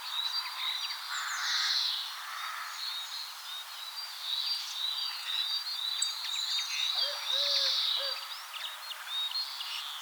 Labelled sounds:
European Greenfinch (Chloris chloris)
- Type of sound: call